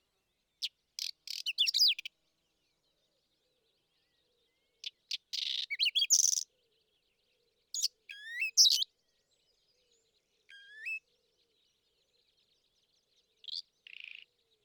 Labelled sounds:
Whinchat (Saxicola rubetra)